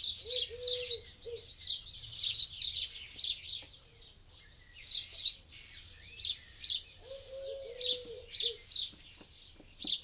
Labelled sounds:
House Sparrow (Passer domesticus)
- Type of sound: call